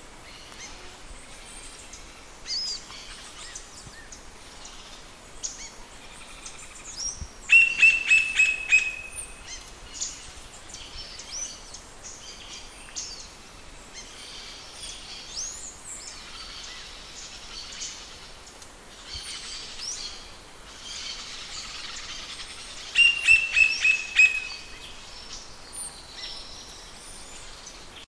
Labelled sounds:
Ochre-backed Woodpecker (Celeus ochraceus)
- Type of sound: call